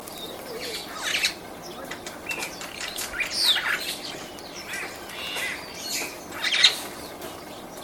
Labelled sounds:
Rüppell's Starling (Lamprotornis purpuroptera)
- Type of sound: call
- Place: Robert's Camp, Lake Baringo, Kenya
- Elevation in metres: 970
- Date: 2010-09-09 11:00